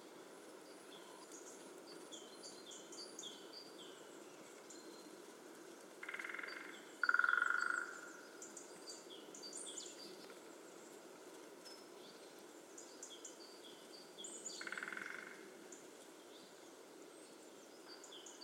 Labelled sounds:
Great Spotted Woodpecker (Dendrocopos major)
- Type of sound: drumming